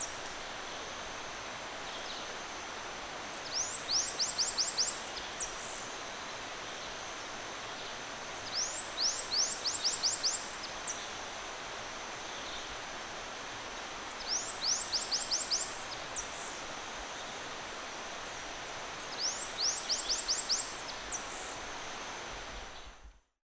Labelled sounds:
Bananaquit (Coereba flaveola)
- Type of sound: song